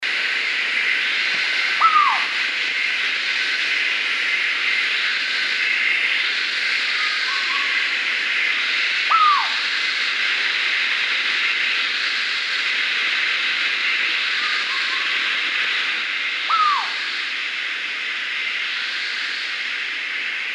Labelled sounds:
Bornean Banded Pitta (Hydrornis schwaneri)
- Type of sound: song
- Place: Bakalalan to Mt Murud trail, Sarawak, Malaysia
- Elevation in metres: 1230
- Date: 2014-04-13 10:11
- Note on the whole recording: This seemed to be a female vocalising (the male was not seen, though a pair was present), but I could not be 100% sure of that